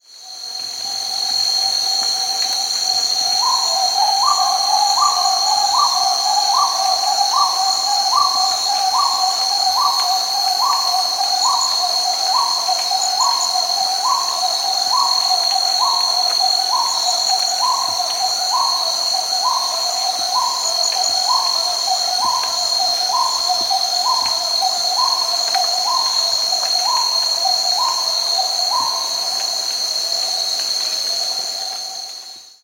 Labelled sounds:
Marbled Wood Quail (Odontophorus gujanensis)
- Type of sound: song
- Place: Kourou, piste de la Montagne Plomb, French Guiana
- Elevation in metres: 10
- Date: 2020-07-16 05:00